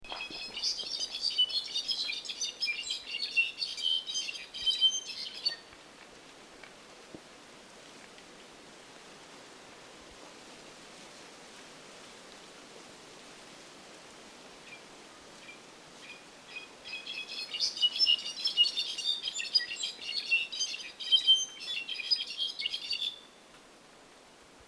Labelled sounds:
Brown-backed Solitaire (Myadestes occidentalis)
- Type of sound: song
- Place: Reserva Monte Mojino, Sonora, Mexico
- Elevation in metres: 320
- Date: 2013-12-16 09:30
- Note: Calling from tall evergreen forest